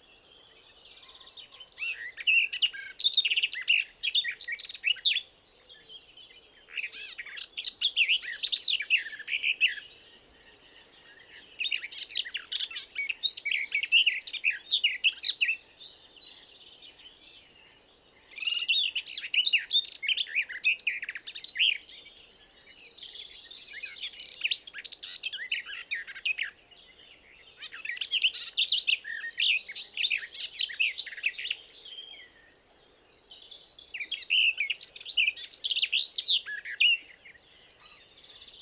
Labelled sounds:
Garden Warbler (Sylvia borin)
- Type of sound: song